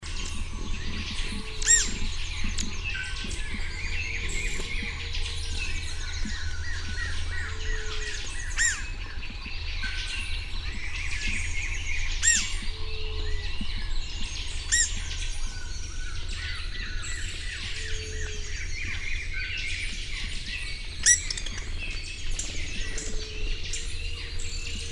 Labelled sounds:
Black-throated Grosbeak (Saltator fuliginosus)
- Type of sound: call
- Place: Intervales State Park. Carmo road, Brazil
- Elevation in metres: 900
- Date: 2003-10-08 05:50